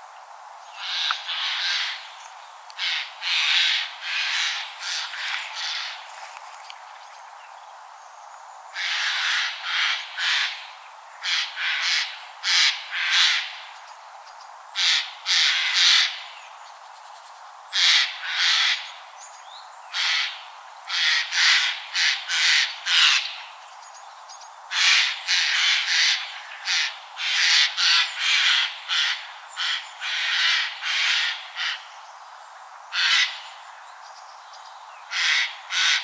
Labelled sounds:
Eurasian Jay (Garrulus glandarius)